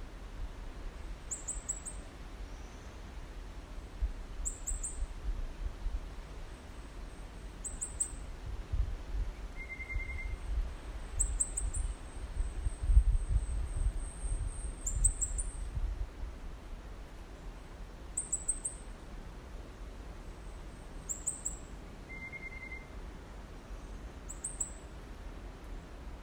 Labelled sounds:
Japanese Robin (Larvivora akahige)
- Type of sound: call